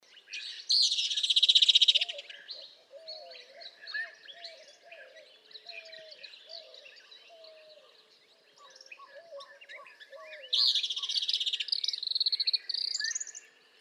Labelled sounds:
Thick-billed Kingbird (Tyrannus crassirostris)
- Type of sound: call
- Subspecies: pompalis
- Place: Arroyo La Aduana, Álamos, Sonora, Mexico
- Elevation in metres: 500
- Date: 2018-07-23 05:47
- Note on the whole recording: pair near nest with medium-sized young